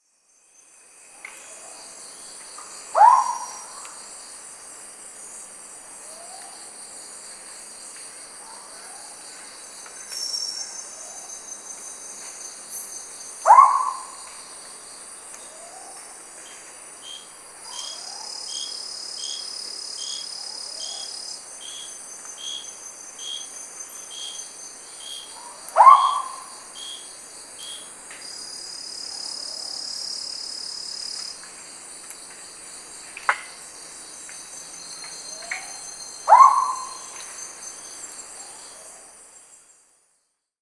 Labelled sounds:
Sunda Scops Owl (Otus lempiji)
- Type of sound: song
- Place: Kubah National Park, near Kuching, Sarawak, Malaysia
- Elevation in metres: 280
- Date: 2015-07-17 05:30